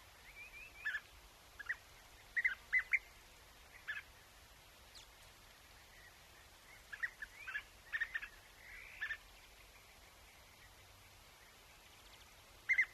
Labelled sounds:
European Bee-eater (Merops apiaster)